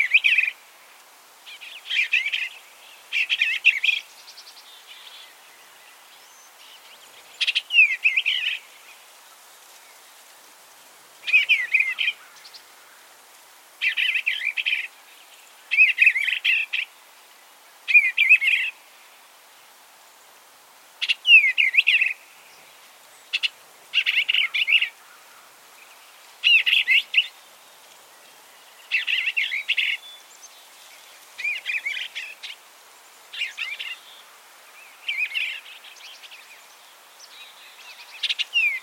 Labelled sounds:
Eastern Bluebird (Sialia sialis)
- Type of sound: song